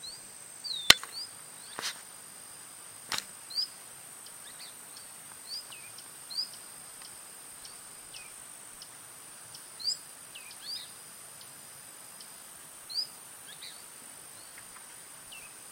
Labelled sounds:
Common Tody-Flycatcher (Todirostrum cinereum)
- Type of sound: call
- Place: Amalfi, Antioquia, Colombia
- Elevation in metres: 1600
- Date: 2016-03-12 16:00